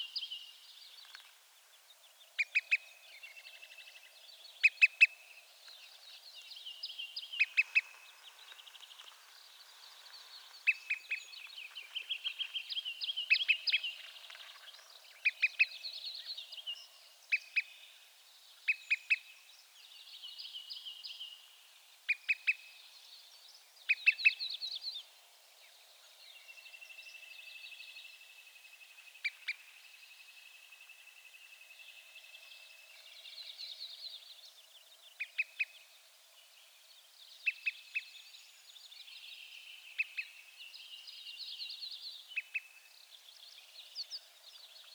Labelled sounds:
Olive-sided Flycatcher (Contopus cooperi)